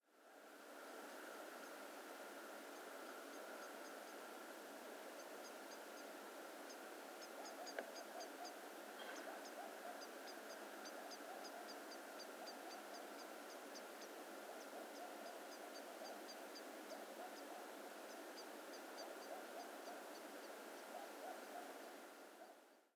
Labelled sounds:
Common Blackbird (Turdus merula)
- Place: Tychy Hetmańska (near Tychy), Tychy, śląskie, Poland
- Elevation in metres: 260
- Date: 2020-10-21 02:15